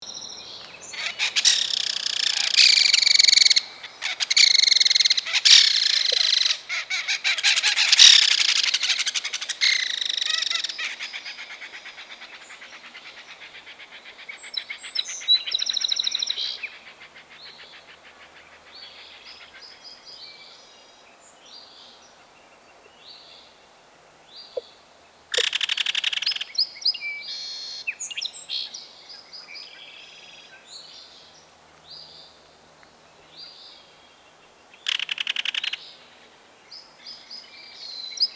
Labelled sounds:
Belted Kingfisher (Megaceryle alcyon)
- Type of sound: call
- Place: Lake Bemidji State Park, Beltrami, Minnesota, United States
- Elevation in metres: 420
- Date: 2013-05-06 10:40
- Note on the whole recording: Interaction calls from 3 kingfishers chasing eachother around the mouth of the creek. The lake is still frozen, so several kingfishers were congregating around the open water of the creek mouth. Recorded with Sennheiser ME66